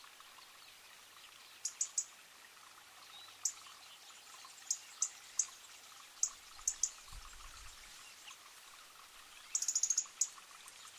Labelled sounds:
European Robin (Erithacus rubecula)
- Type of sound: call